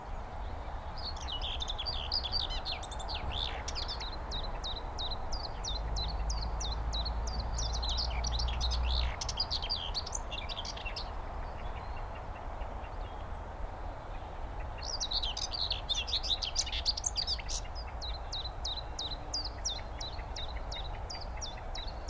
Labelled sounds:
Common Whitethroat (Curruca communis)
- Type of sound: song
- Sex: male
- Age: adult
- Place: Botolph's Bridge Road, Kent, England, United Kingdom
- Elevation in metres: 0
- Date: 2022-04-13 10:30